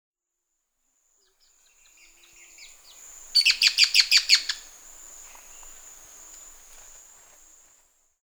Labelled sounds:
Black Manakin (Xenopipo atronitens)
- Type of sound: canto
- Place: Ramal das Pontes - Abunã, Brazil
- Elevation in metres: 80
- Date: 2018-07-14 18:05
- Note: 2 fêmeas visualizadas